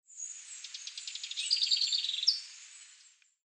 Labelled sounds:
House Wren (Troglodytes aedon)
- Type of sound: song
- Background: Picaflor chico (Sephanoides sephanoides)
- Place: Jardín Botánico Nacional, Viña del Mar, Chile
- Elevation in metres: 70
- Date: 2012-07-18
- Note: Posible imitación a Chincol (Zonotrichia capensis) al final del canto